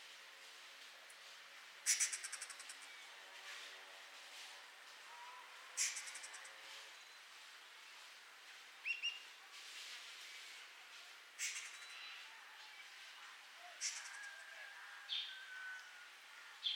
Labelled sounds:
Band-backed Wren (Campylorhynchus zonatus)
- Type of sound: call